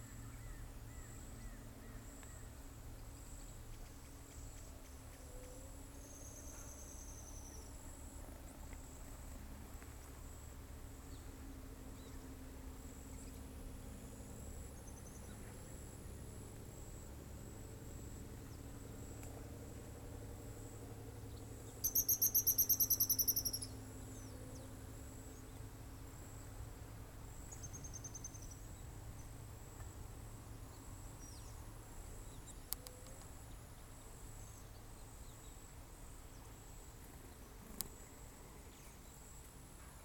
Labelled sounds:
White-bellied Piculet (Picumnus spilogaster)
- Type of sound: song